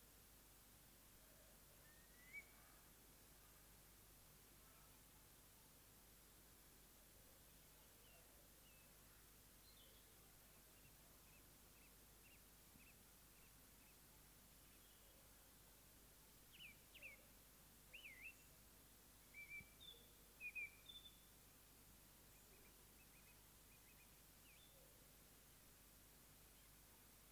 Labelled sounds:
Song Thrush (Turdus philomelos)
- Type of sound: song